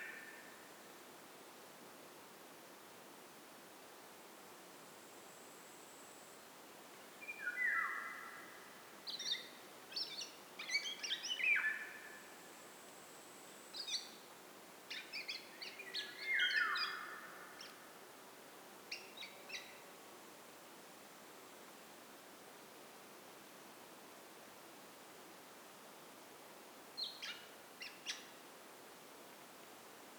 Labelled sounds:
Eurasian Golden Oriole (Oriolus oriolus)